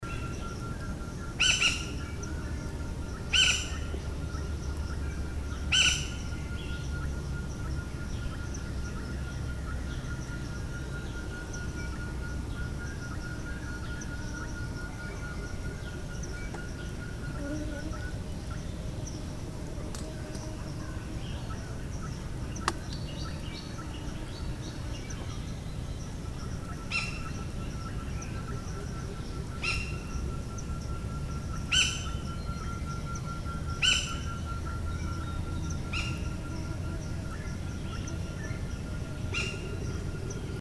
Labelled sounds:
Greater Yellownape (Chrysophlegma flavinucha)
- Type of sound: call
- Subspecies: pierrei
- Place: Seima Biodiversity Conservation Area - trails behind HQ, Cambodia
- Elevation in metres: 160
- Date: 2012-03-18 07:20
- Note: Bird not seen. Almost certainly same bird or with the bird on XC97919. Bamboo-dominated degraded forest